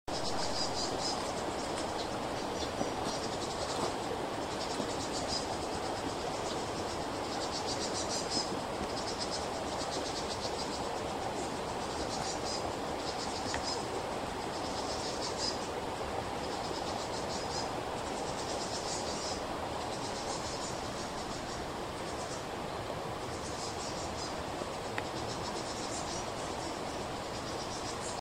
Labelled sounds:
Buff-faced Scrubwren (Aethomyias perspicillatus)
- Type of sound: call
- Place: Rondon Ridge, Mount Hagen, Dei District, Western Highlands Province, Papua New Guinea
- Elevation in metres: 1600
- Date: 2014-04-19 09:30
- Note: Scolding in the undergrowth